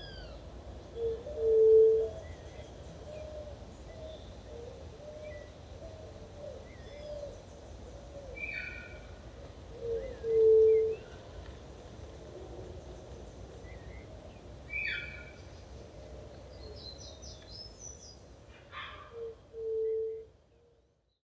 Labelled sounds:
White-tipped Dove (Leptotila verreauxi)
- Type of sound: song